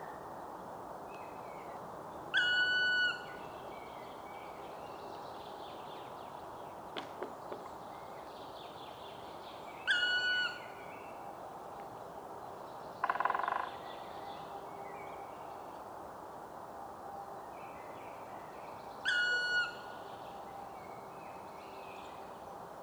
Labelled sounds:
Black Woodpecker (Dryocopus martius)